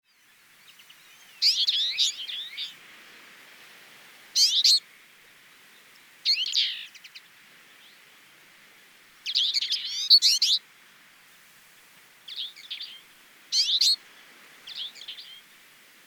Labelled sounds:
Twite (Linaria flavirostris)
- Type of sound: song
- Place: Flakstad, Nordland, Norway
- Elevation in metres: 10
- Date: 2018-05-30